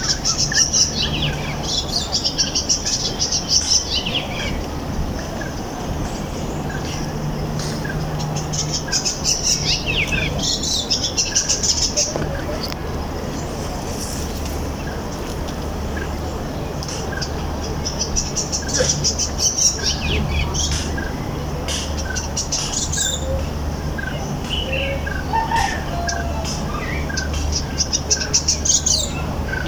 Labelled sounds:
Western Olivaceous Warbler (Iduna opaca)